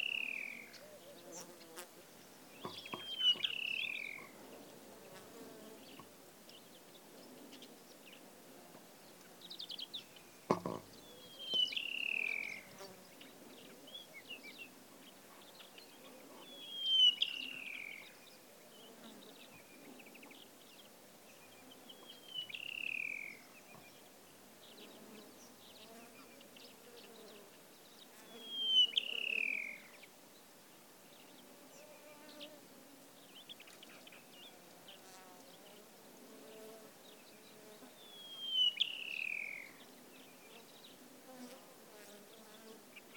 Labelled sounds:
African Rock Pipit (Anthus crenatus)
- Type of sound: song